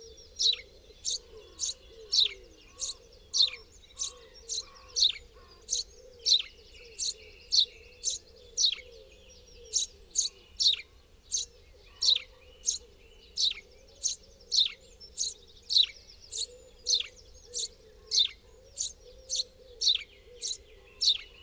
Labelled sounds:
Eurasian Tree Sparrow (Passer montanus)
- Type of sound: call